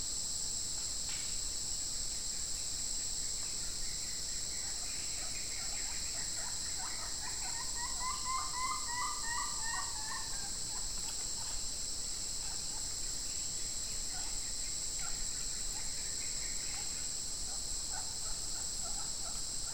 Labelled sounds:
Red-billed Dwarf Hornbill (Lophoceros camurus)
- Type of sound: song
- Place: Lompole, Bandundu, Mai-Ndombe, Congo (Democratic Republic)
- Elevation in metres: 360
- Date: 2023-03-08